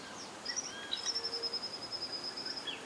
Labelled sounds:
Tropical Kingbird (Tyrannus melancholicus)
- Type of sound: song
- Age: adult
- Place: Parque Estadual Altamiro de Moura Pacheco, Goianápolis, Goiás, Brazil
- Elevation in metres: 800
- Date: 2022-08-13 8:49